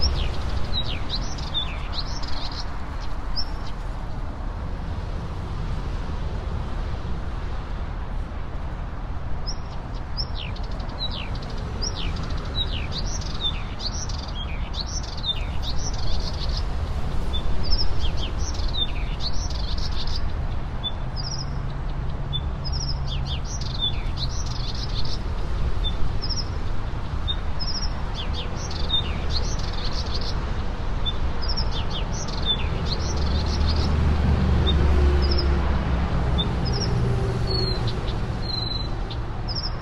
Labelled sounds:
Blyth's Reed Warbler (Acrocephalus dumetorum)
- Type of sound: song